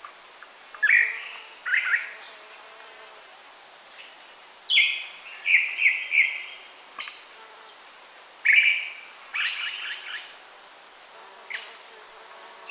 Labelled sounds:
Black Thrush (Turdus infuscatus)
- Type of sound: song